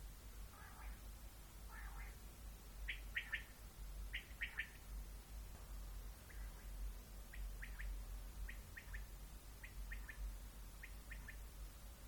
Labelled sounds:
Common Quail (Coturnix coturnix)
- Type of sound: nocturnal flight call
- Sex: male
- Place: Region Hannover (near Uetze), Niedersachsen, Germany
- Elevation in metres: 60
- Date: 2021-06-10 02:02
- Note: Tascam DR-05X – Unattended NocMiG recording - not modified